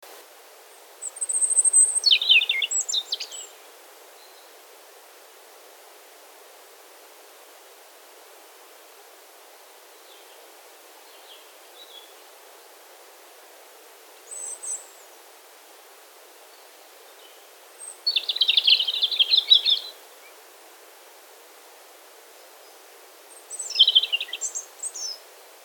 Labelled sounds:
European Robin (Erithacus rubecula)
- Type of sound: song
- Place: Siebentischwald, Augsburg, Bavarian Swabia, Bavaria -weLAGERÄ-kl.tan2, Germany
- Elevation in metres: 500
- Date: 2016-05-09 11:30